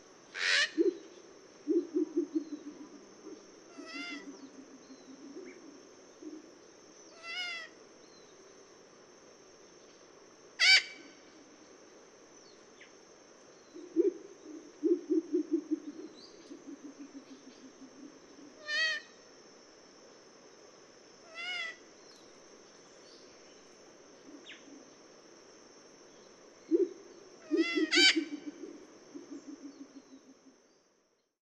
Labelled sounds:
Crimson Shining Parrot (Prosopeia splendens)
- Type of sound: call